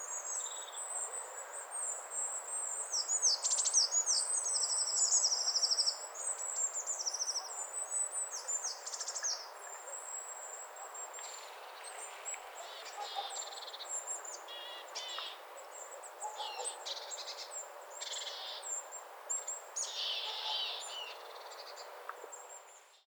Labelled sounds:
Eurasian Blue Tit (Cyanistes caeruleus)
- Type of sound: call